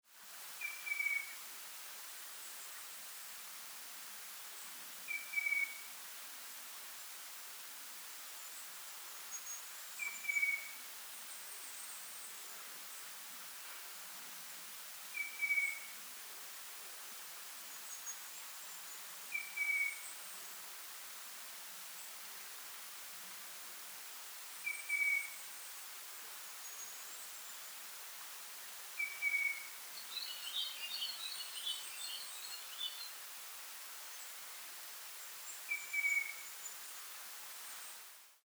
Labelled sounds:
Equatorial Antpitta (Grallaria saturata)
- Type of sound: song
- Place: Parque Natural Los Nevados, Colombia
- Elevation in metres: 3400
- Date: 2017-02-10 16:01